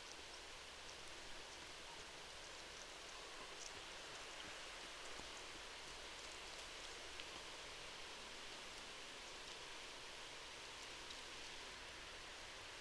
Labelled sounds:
Eurasian Treecreeper (Certhia familiaris)
- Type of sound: song